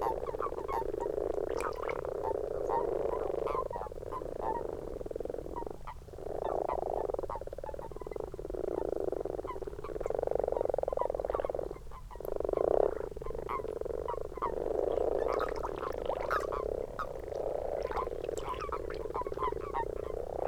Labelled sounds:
Common Frog (Rana temporaria)
- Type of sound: advertisement call